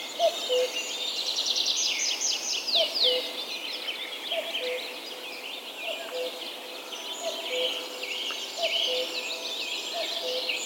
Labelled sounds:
Tree Pipit (Anthus trivialis)
- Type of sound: song